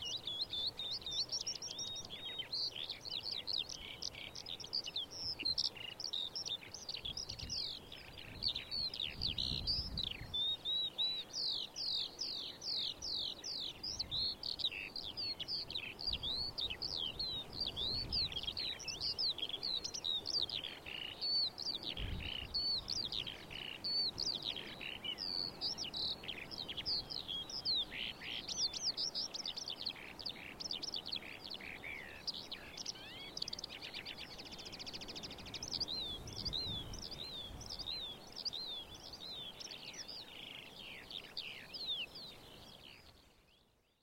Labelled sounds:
Eurasian Skylark (Alauda arvensis)
- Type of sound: song